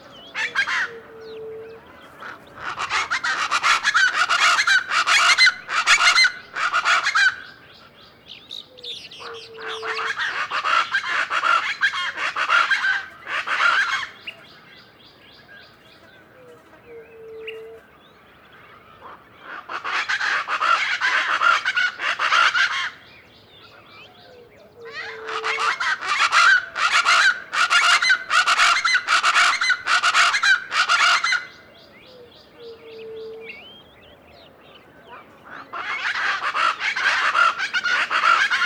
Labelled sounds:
Plain Chachalaca (Ortalis vetula)